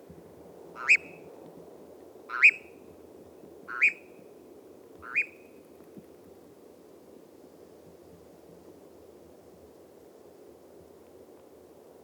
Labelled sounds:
European Nightjar (Caprimulgus europaeus)
- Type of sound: call
- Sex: female
- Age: adult
- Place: Schoorl, Bergen, Noord-Holland, Netherlands
- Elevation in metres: 10
- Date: 2020-07-16 22:30
- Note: vliegend, roepend naar man die een eindje verderop zat. half open duin/heide, westenwind uit zee, licht bewolkt, mono/omni/parabool